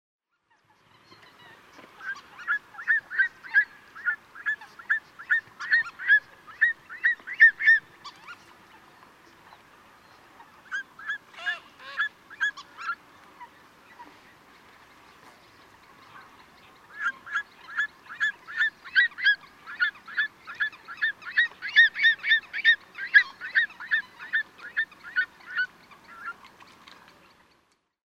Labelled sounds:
Greater Spotted Eagle (Clanga clanga)
- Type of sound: call
- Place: Keoladeo National Park, Bharatpur, Rajasthan, India
- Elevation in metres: 170
- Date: 2019-02-19 11:15
- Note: Calling while soaring overhead